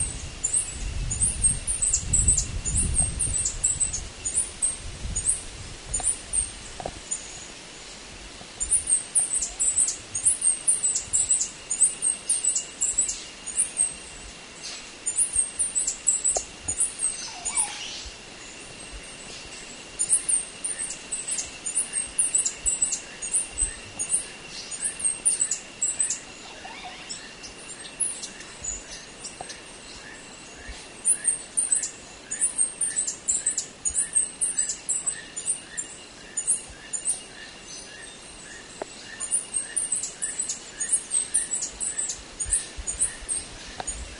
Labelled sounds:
Emerald-chinned Hummingbird (Abeillia abeillei)
- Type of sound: song